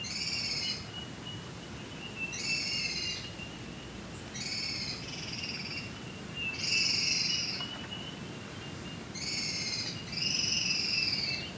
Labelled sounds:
Brown-rumped Tapaculo (Scytalopus latebricola)
- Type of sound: call